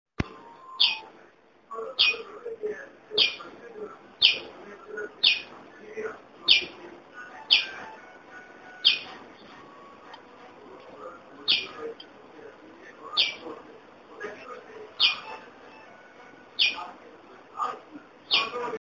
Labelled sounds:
Common Tailorbird (Orthotomus sutorius)
- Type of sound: song
- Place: Amreli, Gujarat, India
- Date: 2011-04-16